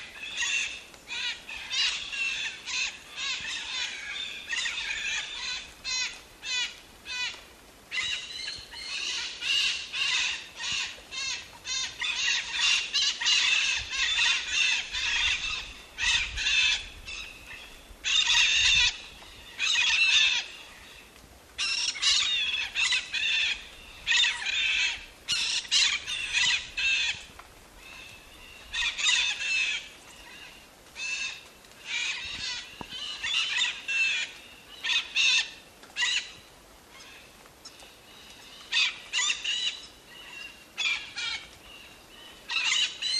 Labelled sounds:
Golden-plumed Parakeet (Leptosittaca branickii)